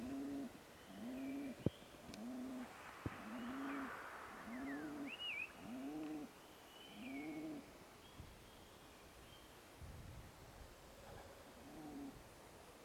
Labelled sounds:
Rock Dove (Columba livia)
- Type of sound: song
- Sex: male
- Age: adult
- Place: Dahab, South Sinai Governorate, Wadi Qnai, Egypt
- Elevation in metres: 90
- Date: 2024-03-04 09:16
- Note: Rocky slopes near oasis